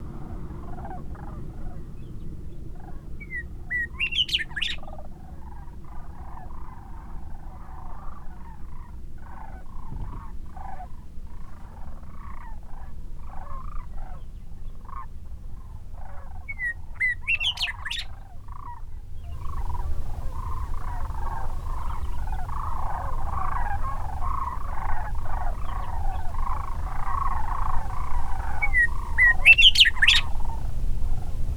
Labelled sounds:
Western Meadowlark (Sturnella neglecta)
- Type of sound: song
- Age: adult
- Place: Platte (near Denman), Buffalo County, Nebraska, United States
- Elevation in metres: 600
- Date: 2023-03-07 16:00
- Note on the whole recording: Unmodified recording except for cutting edges and combining three consecutive recordings with a one second break between them. The Western Meadowlark was singing while perched on a fence post next to the road. Habitat is short-grass prairie with fields of corn stubble, some cattle, and harvested soybeans. Sandhill Cranes are returning to the area and are calling from the air and from prairie land. There are about 70,000 cranes in the area now. Bird was in a crouched position on the post, facing into the wind. Photo of this bird will be put on Flickr. Both Eastern and Western Meadowlarks occur in this area. Temperature was in low 30s and wintry mix is predicted for this evening